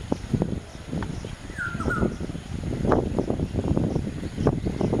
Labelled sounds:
Black-hooded Oriole (Oriolus xanthornus)
- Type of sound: call
- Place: Durgapur, Bardhaman, West Bengal, India
- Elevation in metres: 80
- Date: 2013-02-16 13:00